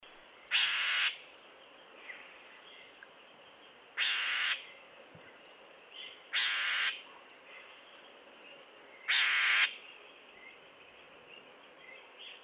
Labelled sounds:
Souza's Shrike (Lanius souzae)
- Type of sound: call
- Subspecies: tacitus
- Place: Kasanka National Park, Northern Province, Zambia
- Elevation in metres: 1200
- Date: 2021-12-17